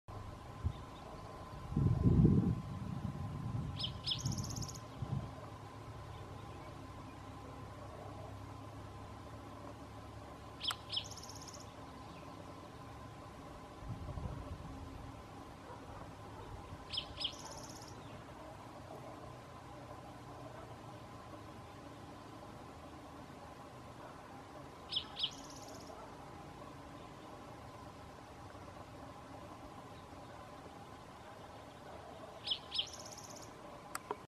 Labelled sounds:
Spotted Towhee (Pipilo maculatus)
- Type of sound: song
- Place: Hualapai Mountains, Mohave County, Arizona, United States
- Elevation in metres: 2200
- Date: 2015-05-24 09:30